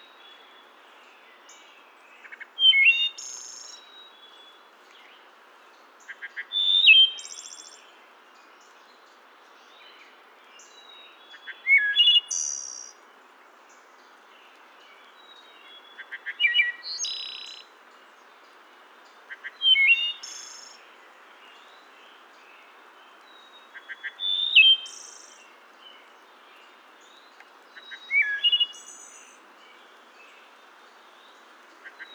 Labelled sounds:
Wood Thrush (Hylocichla mustelina)
- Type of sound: song